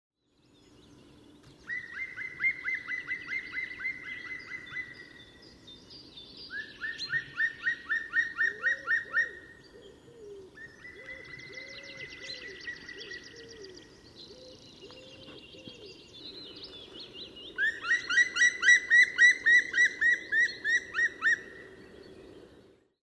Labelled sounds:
Black Woodpecker (Dryocopus martius)
- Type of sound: call
- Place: Kalmthout, Antwerpen, Vlaanderen, Belgium
- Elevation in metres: 20
- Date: 2021-05-18 06:40
- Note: Calls of 3 birds, in flight